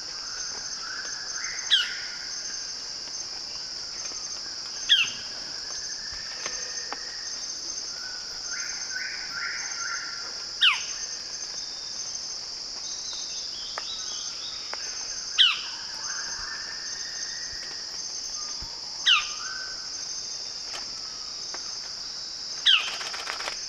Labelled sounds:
Wilson's Bird-of-paradise (Diphyllodes respublica)
- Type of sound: call, song
- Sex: female, male
- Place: Kota Waisai, Kabupaten Raja Ampat, Papua Barat, Indonesia
- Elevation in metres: 110
- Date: 2018-11-11 06:10
- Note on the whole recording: Location not exact. Same birds as in xc445016